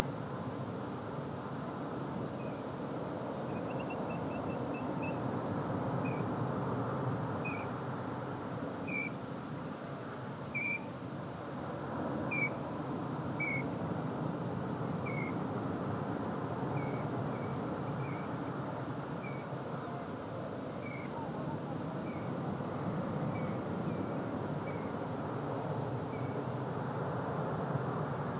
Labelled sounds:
Eurasian Dotterel (Charadrius morinellus)
- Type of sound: nocturnal flight call
- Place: Tacumshane, Wexford, County Wexford, Ireland
- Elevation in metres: 0
- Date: 2022-01-05 17:12